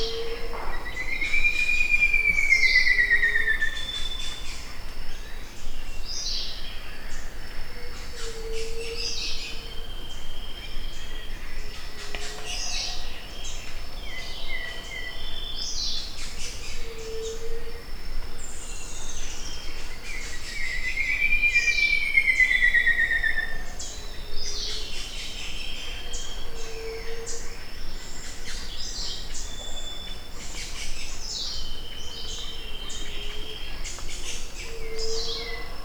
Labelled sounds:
Ivory-billed Woodcreeper (Xiphorhynchus flavigaster)
- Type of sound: song
- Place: Pooks Hill Lodge (near Springfield), Cayo District, Belize
- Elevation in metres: 90
- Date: 2023-04-21 06:09